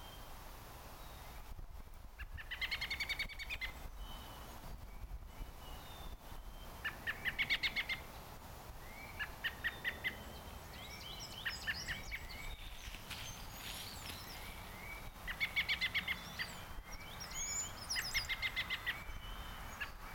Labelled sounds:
American Robin (Turdus migratorius)
- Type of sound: call